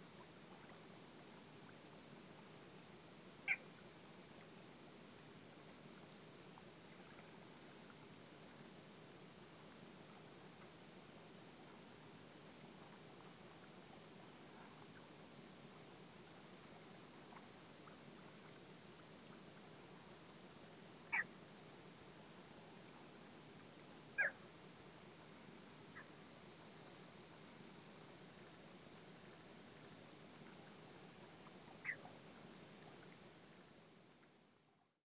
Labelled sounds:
Striated Heron (Butorides striata)